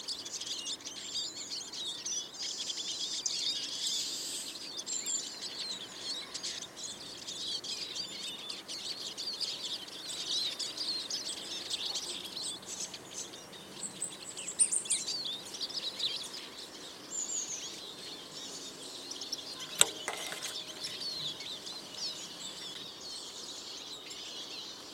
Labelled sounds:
Eurasian Siskin (Spinus spinus)